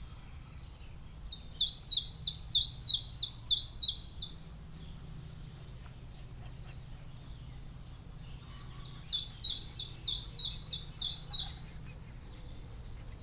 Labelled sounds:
Common Chiffchaff (Phylloscopus collybita)
- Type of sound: song